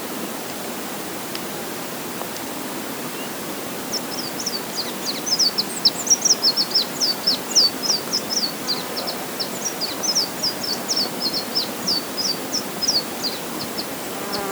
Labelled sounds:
Moustached Flowerpiercer (Diglossa mystacalis)
- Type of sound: song